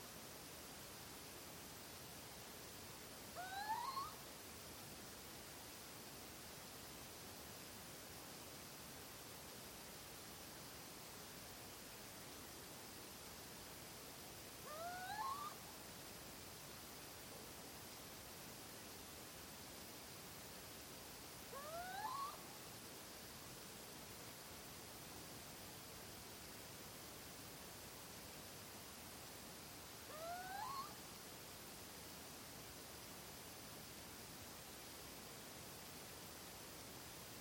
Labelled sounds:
Little Owl (Athene noctua)
- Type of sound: song